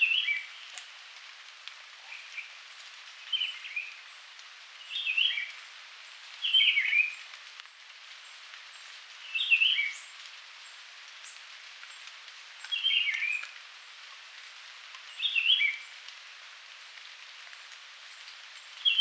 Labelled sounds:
Rufous-browed Peppershrike (Cyclarhis gujanensis)
- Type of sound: song